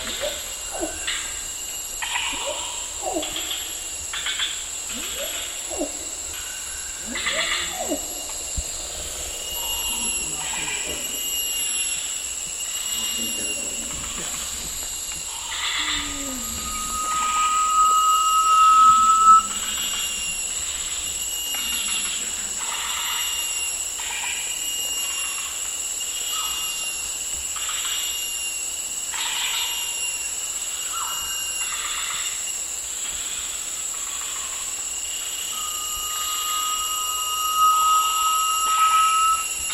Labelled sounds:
Black-crowned Pitta (Erythropitta ussheri)
- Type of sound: song
- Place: Tabin Wildlife Preserve, Lahad Datu, Sabah, Malaysia
- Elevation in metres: 280
- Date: 2013-08-24 07:00
- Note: Orang-utan "singing" at the start which was kinda cool. Pitta starts at 0:20